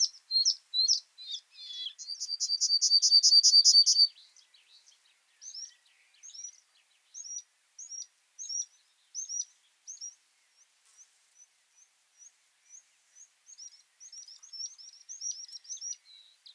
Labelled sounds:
Yellowhammer (Emberiza citrinella)
- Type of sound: song